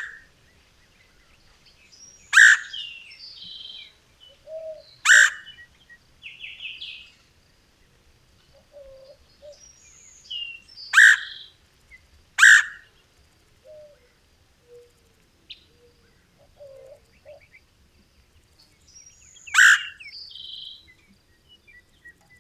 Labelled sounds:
Red-headed Woodpecker (Melanerpes erythrocephalus)